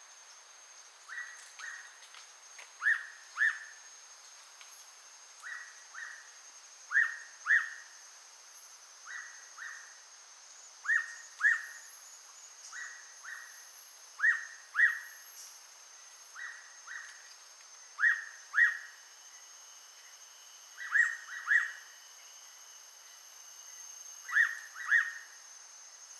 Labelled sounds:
Hooded Pitta (Pitta sordida)
- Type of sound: song